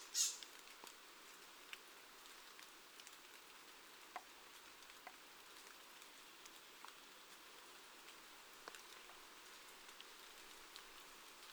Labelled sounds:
Rufous Scrubbird (Atrichornis rufescens)
- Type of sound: song